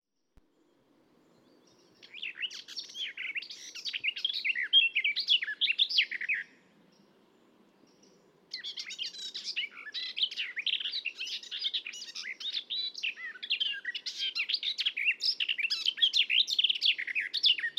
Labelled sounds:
Garden Warbler (Sylvia borin)
- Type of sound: song
- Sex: male
- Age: adult
- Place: Alhagen våtmark, Nynäshamn, Södermanland, Sweden
- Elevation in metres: 20
- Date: 2022-06-04 10:30
- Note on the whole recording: Male in display on breeding territory